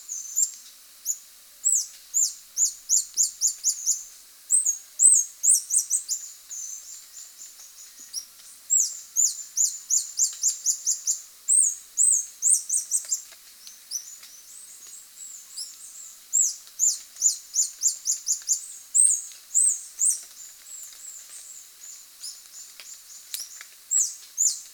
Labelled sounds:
Reddish Hermit (Phaethornis ruber)
- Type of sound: song